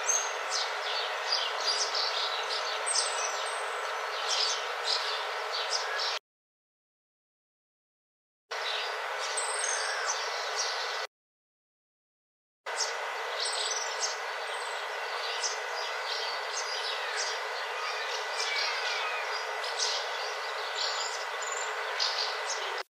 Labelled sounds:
Little Swift (Apus affinis)
- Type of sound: flight call